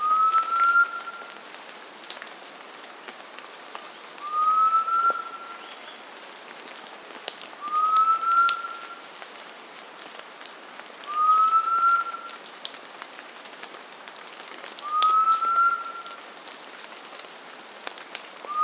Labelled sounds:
White-necklaced Partridge (Arborophila gingica)
- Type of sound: call